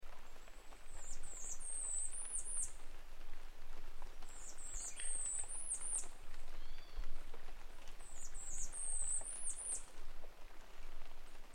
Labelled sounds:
Tanager Finch (Oreothraupis arremonops)
- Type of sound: song
- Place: Bellavista, Tandayapa, Ecuador
- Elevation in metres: 2300
- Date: 2009-11-19 06:30